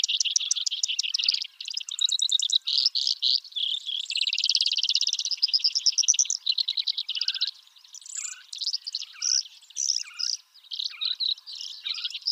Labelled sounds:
Brewer's Sparrow (Spizella breweri)
- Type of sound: song